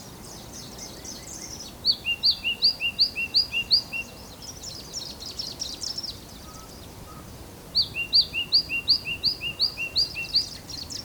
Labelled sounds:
Great Tit (Parus major)
- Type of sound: song